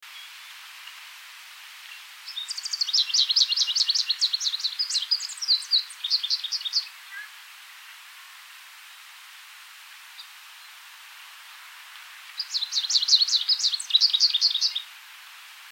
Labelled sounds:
American Goldfinch (Spinus tristis)
- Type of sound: call
- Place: 2310 North Wygant Street, North Portland, Multnomah County, Oregon, United States
- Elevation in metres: 60
- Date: 2019-07-19 14:23